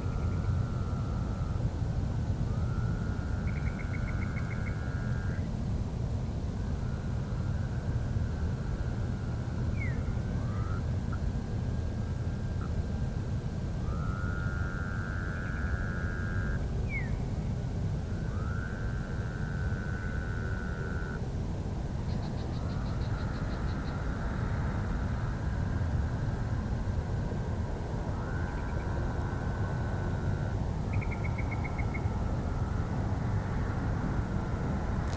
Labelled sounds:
Yellow-breasted Chat (Icteria virens)
- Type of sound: song